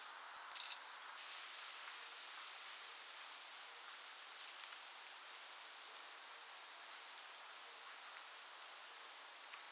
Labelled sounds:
White-throated Dipper (Cinclus cinclus)
- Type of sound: flight call
- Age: adult
- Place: Pitzling, Lechstau 14-15, Landsberg am Lech, Oberbayern, Bayern, Germany
- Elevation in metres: 600
- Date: 2021-09-06 07:52
- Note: two Dippers search more than 15 minutes for food on the boot covers, always in contact with each other. Call when flying to change the place. A Motacilla cinerea for a little time also searched for food on the boot covers. HPF